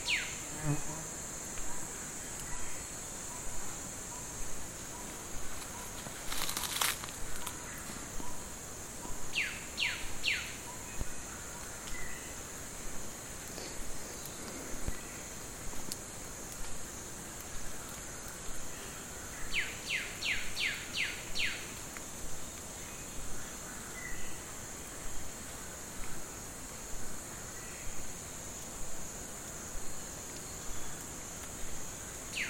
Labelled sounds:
Red-eyed Puffback (Dryoscopus senegalensis)
- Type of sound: call